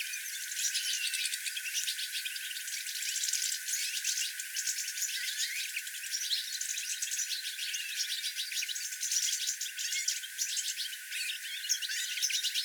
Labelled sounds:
European Goldfinch (Carduelis carduelis)
- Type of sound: call